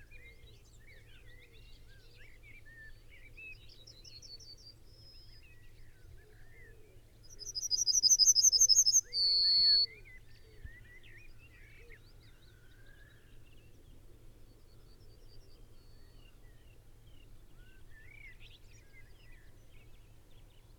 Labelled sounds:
Yellowhammer (Emberiza citrinella)
- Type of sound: song